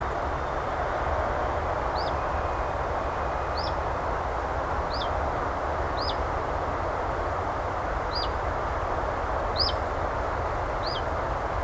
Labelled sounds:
Common Chiffchaff (Phylloscopus collybita)
- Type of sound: call
- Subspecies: abietinus
- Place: Cheboksary, Russian Federation
- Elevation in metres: 140
- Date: 2012-09-19